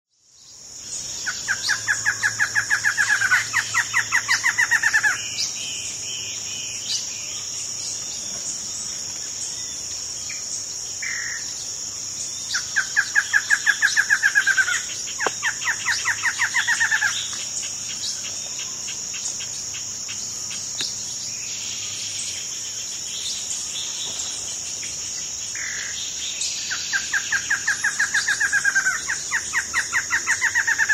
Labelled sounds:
Bar-crested Antshrike (Thamnophilus multistriatus)
- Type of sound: duet
- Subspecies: columbianus
- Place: Reserva Natural Cauquitá, Colombia
- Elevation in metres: 1100
- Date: 2021-10-09 09:00